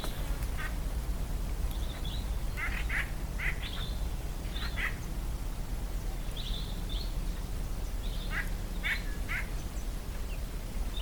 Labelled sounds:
Terrestrial Brownbul (Phyllastrephus terrestris)
- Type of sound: call